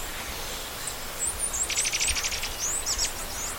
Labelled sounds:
Bay-crowned Brushfinch (Atlapetes seebohmi)
- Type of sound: song
- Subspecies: seebohmi
- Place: San Pablo Province, Cajamarca, Peru
- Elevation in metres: 2000
- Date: 2014-05-15 13:00